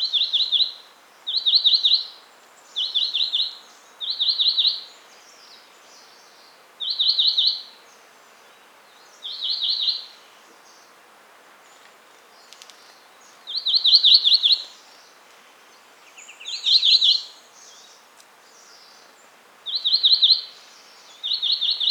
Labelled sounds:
Green Shrike-babbler (Pteruthius xanthochlorus)
- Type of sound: song